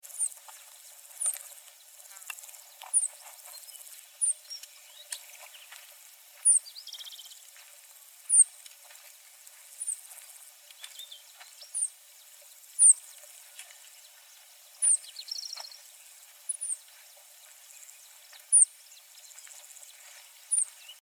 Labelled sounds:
Godlewski's Bunting (Emberiza godlewskii)
- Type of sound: call
- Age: adult
- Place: Lingshan, Mentougou, Beijing Shi, China
- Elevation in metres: 1600
- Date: 2023-06-18 11:30